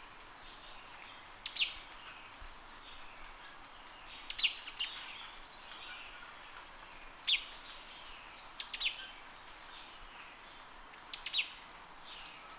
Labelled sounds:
Lemon-rumped Tanager (Ramphocelus icteronotus)
- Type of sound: song